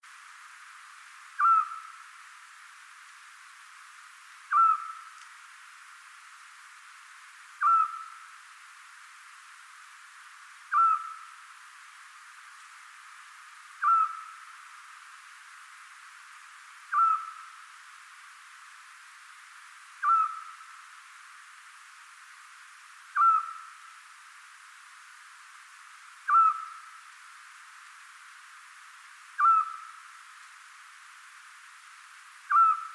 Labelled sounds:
Eurasian Scops Owl (Otus scops)
- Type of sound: song
- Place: Bustanico, Haute-Corse, Corse, France
- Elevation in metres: 750
- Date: 2015-05-07 21:30